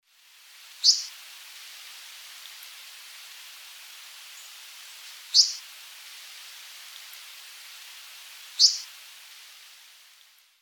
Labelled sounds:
Pale-footed Swallow (Orochelidon flavipes)
- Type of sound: flight call
- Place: Napo: Sierra Azul, Ecuador
- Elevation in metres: 2200